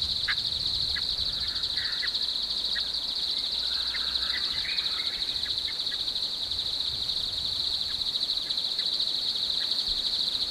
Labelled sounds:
Tanzanian Illadopsis (Illadopsis distans)